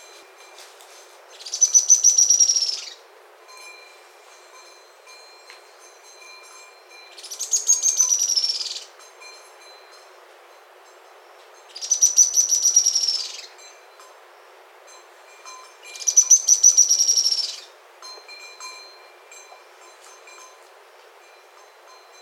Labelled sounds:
Grey-headed Spinetail (Cranioleuca semicinerea)
- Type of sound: song